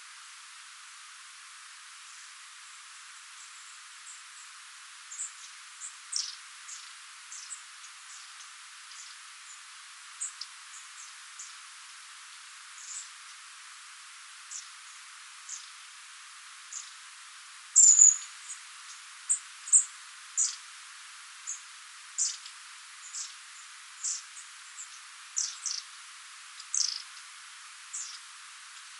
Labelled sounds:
Long-tailed Tit (Aegithalos caudatus)